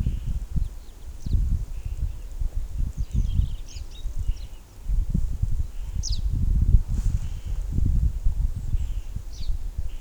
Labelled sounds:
Tawny Pipit (Anthus campestris)
- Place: Warszawa, Warszawa, Mazowieckie, Poland
- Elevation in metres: 80
- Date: 2023-05-01 09:01
- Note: This is a part of a longer recording. Among others, the Merlin app heard Whinchat and Tawny Pipit. My experience with both is poor or nonexistent. I only saw a Stonechat, and can't tell apart Whinchat from Stonechat by song. I am, however, more or less convinced that there was a Whinchat there. Apart from that, Merlin initially detected what looked like four instances of a call similar to that of Tawny Pipit. The first two are quiet and weaved into a song, the third one is louder and the fourth one is somewhat quieter but still relatively loud. Here is my question: is there a Tawny Pipit in this recording, or is it mimicry of Tawny Pipit, or maybe both (first mimicry, then an actual Tawny Pipit)? It's possible that the recording isn't good enough to judge